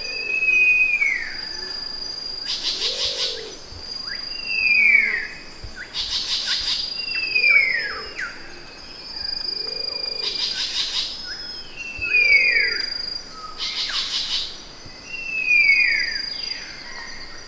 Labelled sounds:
Chestnut-bellied Monarch (Monarcha castaneiventris)
- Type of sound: song